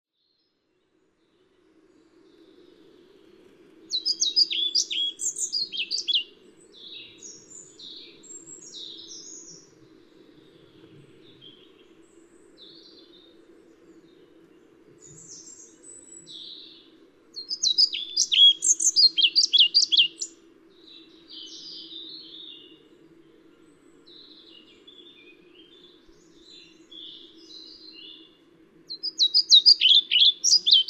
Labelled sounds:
European Pied Flycatcher (Ficedula hypoleuca)
- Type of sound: song
- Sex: male
- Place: Serwy, Podlaskie Voivodeship, Poland
- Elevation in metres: 130
- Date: 2016-05-30 08:30